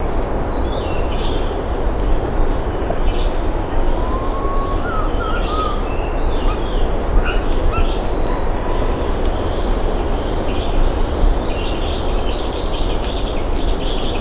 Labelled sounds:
Madagascar Green Pigeon (Treron australis)
- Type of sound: song
- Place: Bobangira Forest, Madagascar
- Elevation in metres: 3
- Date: 2020-10-27 17:10